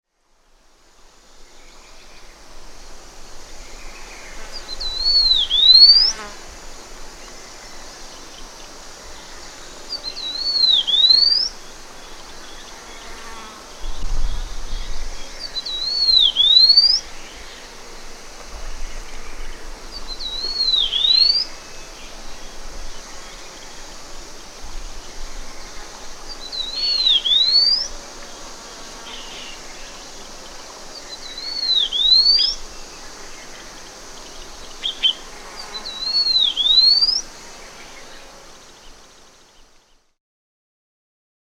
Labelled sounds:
Aberrant Bush Warbler (Horornis flavolivaceus)
- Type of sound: song
- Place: Sapa, Vietnam
- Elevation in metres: 1600